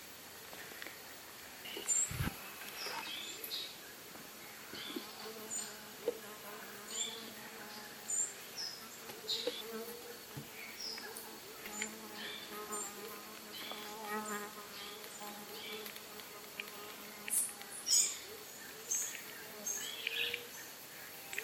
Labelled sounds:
Flame-crested Tanager (Loriotus cristatus)
- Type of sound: call
- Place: Sinop, Mato Grosso, Estrada Clotilde, Brazil
- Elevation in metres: 380
- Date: 2022-09-17 6:52
- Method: in the hand